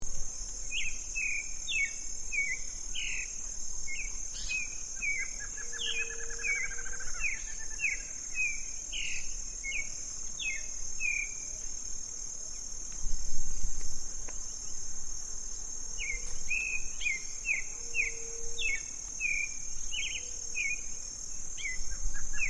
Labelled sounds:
Creamy-bellied Thrush (Turdus amaurochalinus)
- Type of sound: song
- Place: Reserva Ecológica de Guapi Açu (REGUA), RJ, Brazil
- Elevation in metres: 30
- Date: 2011-11-21 17:20